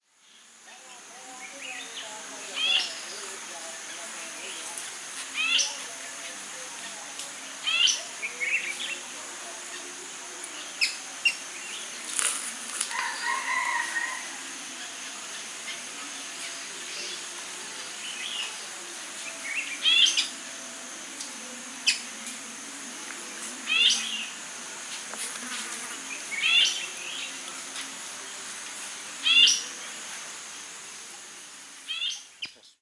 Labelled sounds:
Grey-eyed Bulbul (Iole propinqua)
- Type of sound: song
- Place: Thaton District, Mon State, Myanmar
- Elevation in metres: 190
- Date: 2018-03-24 09:30